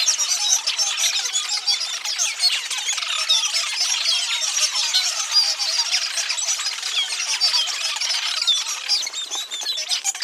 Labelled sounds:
Lesser Masked Weaver (Ploceus intermedius)
- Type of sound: song